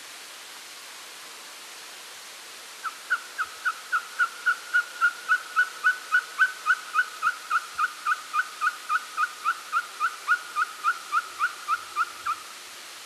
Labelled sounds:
Austral Pygmy Owl (Glaucidium nana)